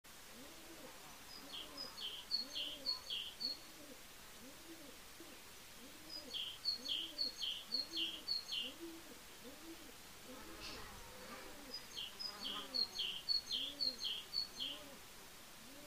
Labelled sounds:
Great Tit (Parus major)
- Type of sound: song
- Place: la lantejuela, sevilla, andalucía, Spain
- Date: 2016-03-17